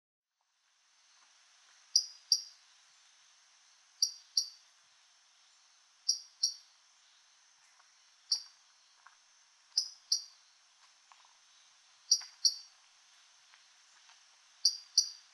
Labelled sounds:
Green Malkoha (Ceuthmochares australis)
- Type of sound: song
- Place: Arusha National Park, Arusha, Tanzania
- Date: 2019-11-08 09:30
- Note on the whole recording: Full song